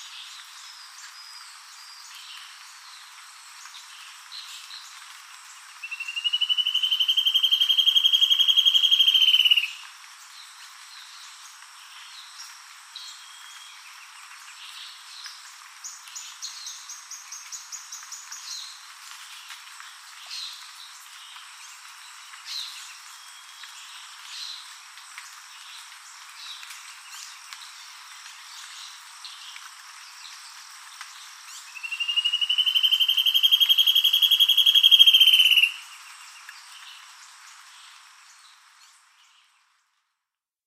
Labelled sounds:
Spot-backed Antshrike (Hypoedaleus guttatus)
- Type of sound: song